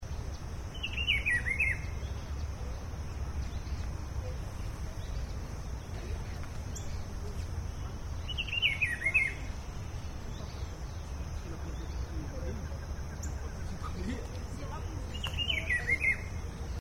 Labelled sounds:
Rufous-browed Peppershrike (Cyclarhis gujanensis)
- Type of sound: song
- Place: Cerro El Volador, Medellin, Antioquia, Colombia
- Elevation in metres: 1500
- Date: 2013-03-23 09:00
- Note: Maybe one of the 1st (if not the 1st!) records inside Medellin city, C Andes